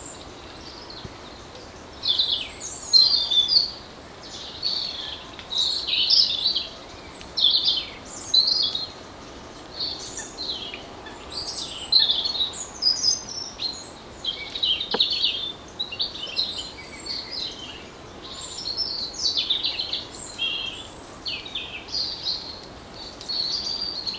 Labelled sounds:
European Robin (Erithacus rubecula)
- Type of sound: song